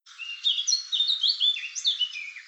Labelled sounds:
Eurasian Blackcap (Sylvia atricapilla)
- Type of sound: song
- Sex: male
- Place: Maarssen, Maarssen, Utrecht, Netherlands
- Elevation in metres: 0
- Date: 2015-04-10 12:32